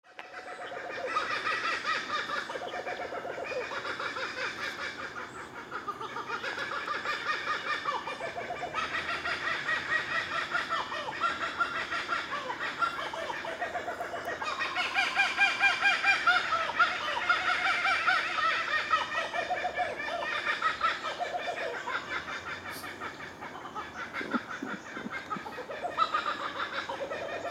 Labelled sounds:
Laughing Kookaburra (Dacelo novaeguineae)
- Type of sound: call
- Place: Grant's Picnic Ground, Dandenong Ranges, Victoria, Australia
- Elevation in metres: 340
- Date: 2015-12-08 12:00
- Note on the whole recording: Group of Laughing Kookaburra sitting in the trees by the picnic tables at grants Picnic grounds in the Dandenong Ranges in Melbourne